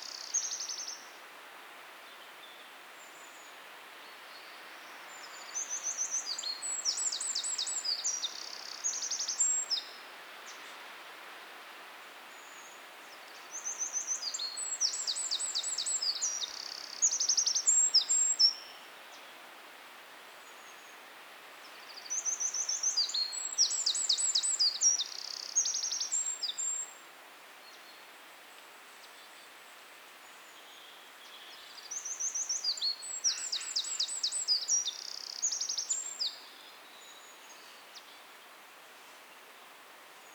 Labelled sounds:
Eurasian Wren (Troglodytes troglodytes)
- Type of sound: song